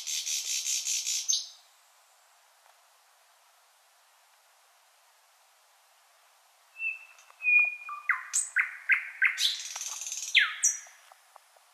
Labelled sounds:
Thrush Nightingale (Luscinia luscinia)
- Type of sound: song